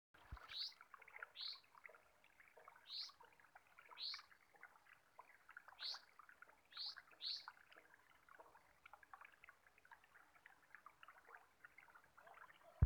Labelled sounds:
Baglafecht Weaver (Ploceus baglafecht)
- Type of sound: call
- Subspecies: reichenowi
- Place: ngaramtoni, arusha, Tanzania
- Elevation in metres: 1400
- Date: 2017-06-17
- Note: Habitat:riverine woodland